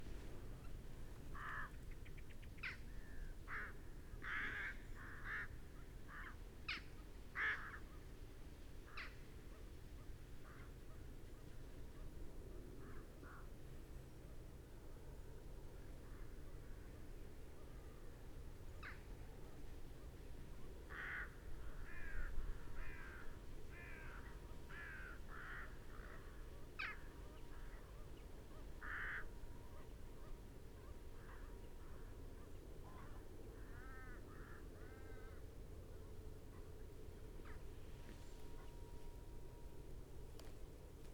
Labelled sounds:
Rook (Corvus frugilegus)
- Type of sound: call, flight call
- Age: adult
- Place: Ryedale District, (near Helperthorpe), North Yorkshire, England, United Kingdom
- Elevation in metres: 90
- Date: 2020-11-22 09:17
- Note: Rook call ... dpa 4060s in parabolic to MixPre3 ... not edited .... background noise